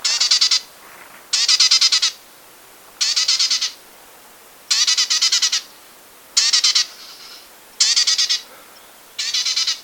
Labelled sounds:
Lesser Whitethroat (Curruca curruca)
- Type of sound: call
- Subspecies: halimodendri
- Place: Al Batinah South Governorate, Oman
- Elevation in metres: 900
- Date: 2019-11-11 15:00
- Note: ME66+H5. +20dB HPFilter -6db 750Hz